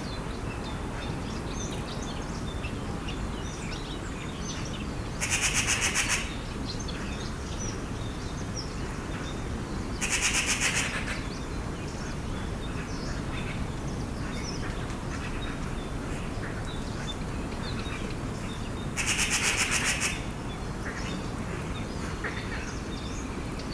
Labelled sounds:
Eurasian Magpie (Pica pica)
- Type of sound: call